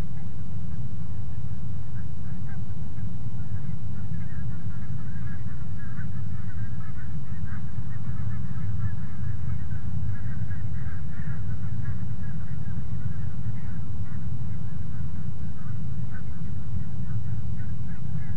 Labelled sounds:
Barnacle Goose (Branta leucopsis)
- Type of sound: flight call